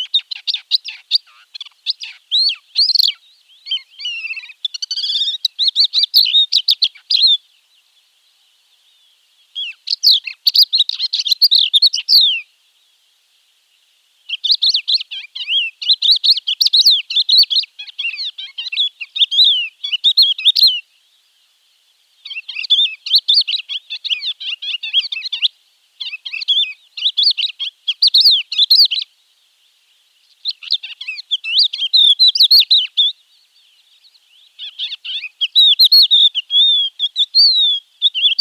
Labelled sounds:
Thekla's Lark (Galerida theklae)